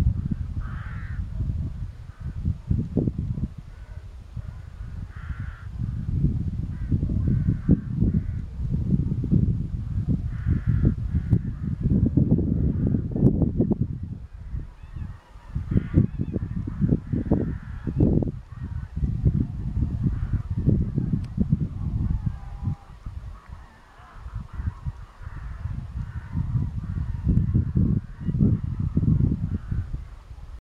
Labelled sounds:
Whooper Swan (Cygnus cygnus)
- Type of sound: flight call